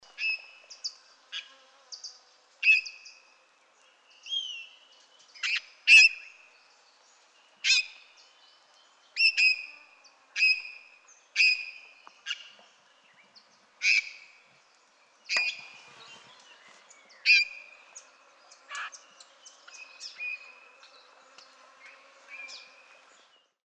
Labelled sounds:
Brown-necked Parrot (Poicephalus fuscicollis)
- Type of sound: call
- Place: Mutinondo Wilderness area, Northern Province, Zambia
- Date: 2016-09-14 07:30